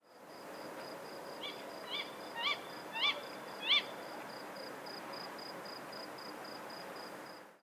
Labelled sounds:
Tawny Owl (Strix aluco)
- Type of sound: flight call
- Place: Hôtel du Musée, Arles, Provence-Alpes-Côte d'Azur, France
- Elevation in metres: 10
- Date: 2019-09-01 02:00